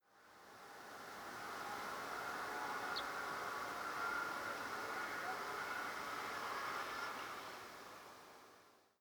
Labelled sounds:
Ortolan Bunting (Emberiza hortulana)
- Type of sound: nocturnal flight call
- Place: Tarnos, Landes, Nouvelle-Aquitaine, France
- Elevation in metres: 40
- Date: 2021-04-20 01:36